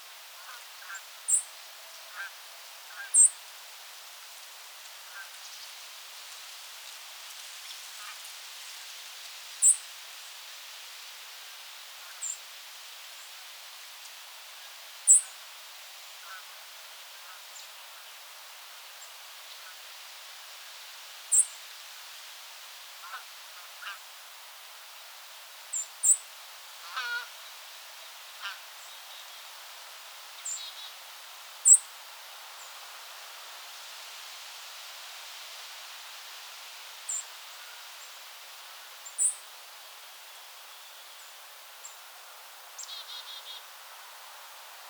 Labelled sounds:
Red Fox Sparrow (Passerella iliaca)
- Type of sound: flight call